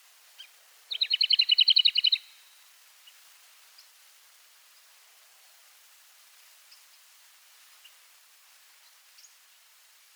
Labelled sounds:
Canyon Towhee (Melozone fusca)
- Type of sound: song